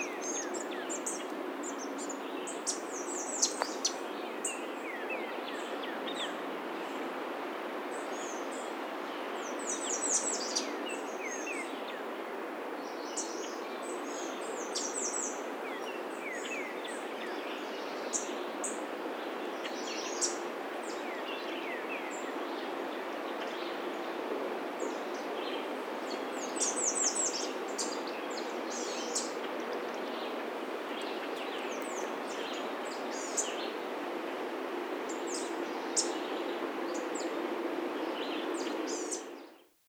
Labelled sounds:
Wilson's Warbler (Cardellina pusilla)